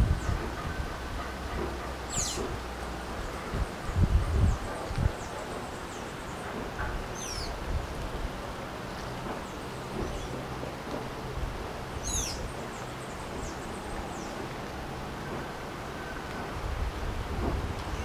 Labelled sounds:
Blue-grey Tanager (Thraupis episcopus)
- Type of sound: call